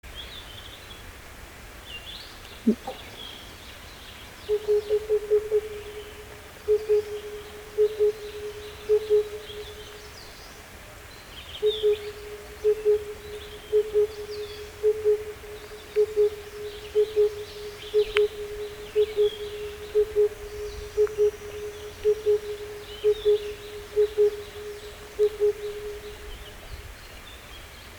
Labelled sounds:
Oriental Cuckoo (Cuculus optatus)
- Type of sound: song
- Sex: male
- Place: Gornyy Khutor, Chernigovskiy rayon, Primorskiy kray, Russian Federation
- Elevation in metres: 180
- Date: 2015-05-18 10:30